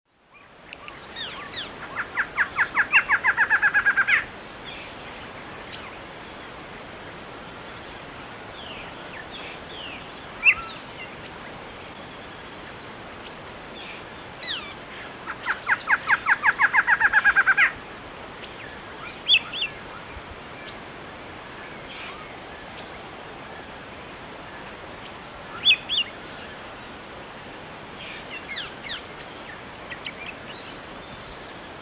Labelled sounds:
Barred Antshrike (Thamnophilus doliatus)
- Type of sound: song
- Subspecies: radiatus
- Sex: male
- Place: Sucumbíos: Pañacocha, left (n) bank Río Napo, Ecuador
- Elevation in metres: 230